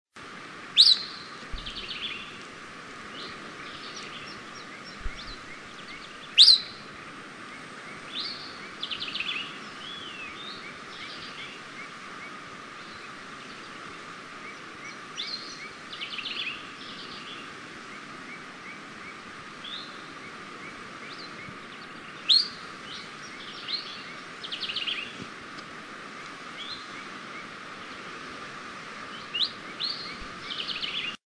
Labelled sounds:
Sombre Greenbul (Andropadus importunus)
- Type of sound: song
- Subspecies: importunus
- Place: Tsitsikamma National Park, Eastern Cape, South Africa
- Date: 2004-03-19